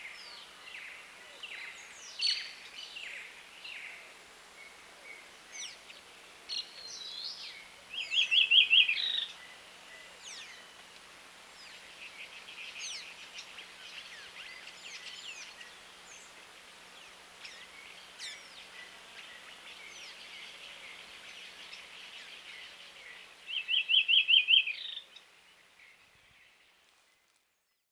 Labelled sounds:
Ashy-headed Greenlet (Hylophilus pectoralis)
- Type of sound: song